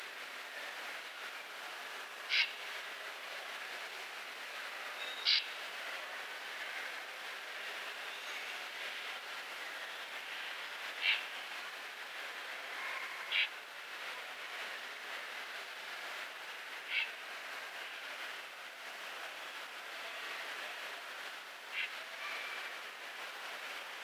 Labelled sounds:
Purple Heron (Ardea purpurea)
- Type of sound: nocturnal flight call
- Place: Plaça Vila VNG - Catalunya, Spain
- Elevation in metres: 20
- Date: 2024-03-17 22:15